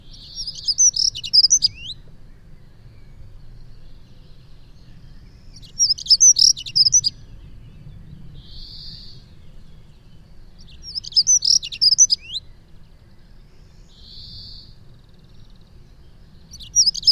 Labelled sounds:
Dunnock (Prunella modularis)
- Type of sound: song
- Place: Bonrepos, Hautes-Pyrénées, Occitanie, France
- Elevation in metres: 500
- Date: 2017-06-03 13:30